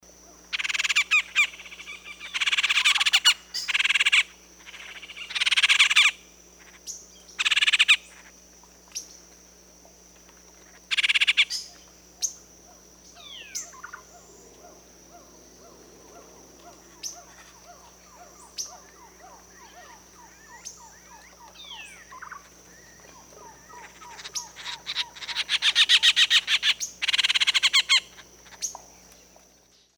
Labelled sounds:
Yellow-tufted Woodpecker (Melanerpes cruentatus)
- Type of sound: song
- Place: Vila Bela da Santíssima Trindade, MG. Fazenda Boa Esperança, Brazil
- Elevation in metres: 200
- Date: 2003-03-23 06:54